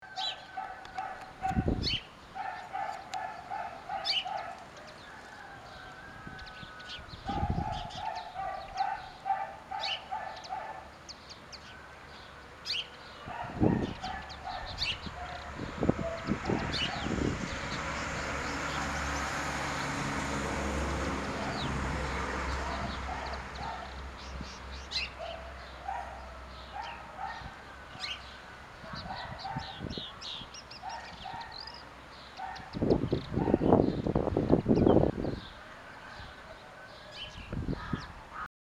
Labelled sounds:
House Sparrow (Passer domesticus)
- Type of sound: call
- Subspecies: domesticus
- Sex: male
- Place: Toky, Pidvolochys'kyi district, Ternopil's'ka oblast, Ukraine
- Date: 2017-03-16 10:15